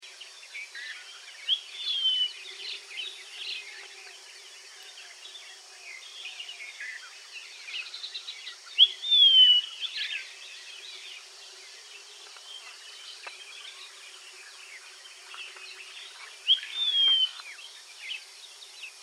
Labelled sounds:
Common Iora (Aegithina tiphia)
- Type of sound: subsong
- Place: Pale-Velsao, Goa, India
- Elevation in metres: 10
- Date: 2020-05-04 08:00